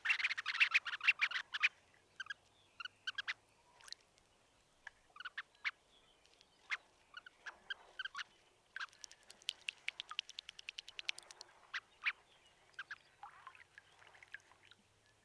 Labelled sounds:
Red Phalarope (Phalaropus fulicarius)
- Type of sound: call